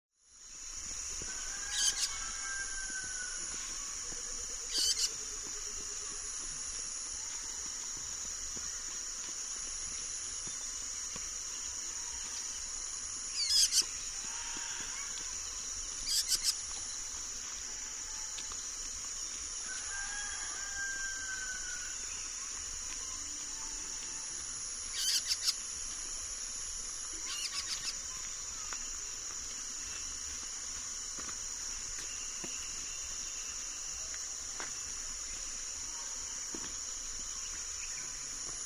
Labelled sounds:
Mackinnon's Shrike (Lanius mackinnoni)
- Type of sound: call
- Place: Buhoma, Bwindi Impenetrable Forest, Uganda
- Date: 2022-06-27 16:00
- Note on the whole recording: Begging call of a juvenile